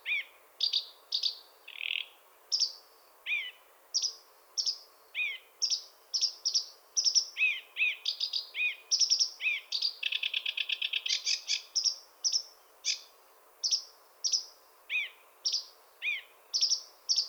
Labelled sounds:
Sedge Warbler (Acrocephalus schoenobaenus)
- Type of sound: song